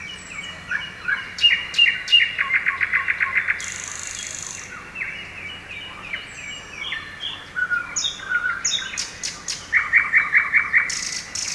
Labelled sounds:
Thrush Nightingale (Luscinia luscinia)
- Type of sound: song